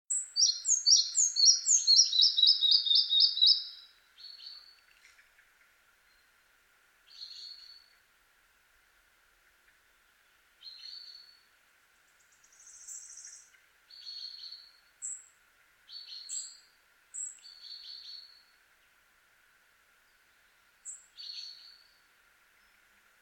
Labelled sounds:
Red-breasted Flycatcher (Ficedula parva)
- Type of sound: song
- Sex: male
- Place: Stolowe Mts. National Park (near Kudowa-Zdrój), Kłodzko County, Lower Silesian Voivodeship, Poland
- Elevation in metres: 700
- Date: 2019-05-14 13:40